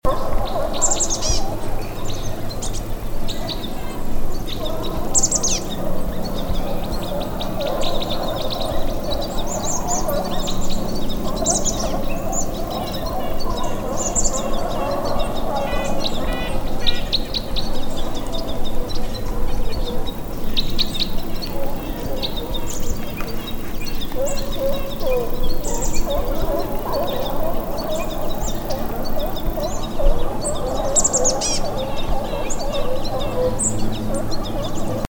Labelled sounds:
Chestnut-backed Chickadee (Poecile rufescens)
- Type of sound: call
- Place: Rocky Point Bird Observatory, Metchosin, Vancouver Island, BC, Canada
- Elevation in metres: 10
- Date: 2012-09-14 09:36